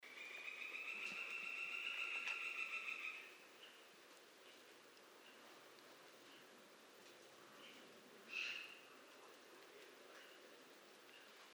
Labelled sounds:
Lineated Woodpecker (Dryocopus lineatus)
- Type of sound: call
- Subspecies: scapularis
- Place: REMM-- El Chalate Grande, Sonora, MX, Mexico
- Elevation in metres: 600
- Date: 2016-03-21 12:41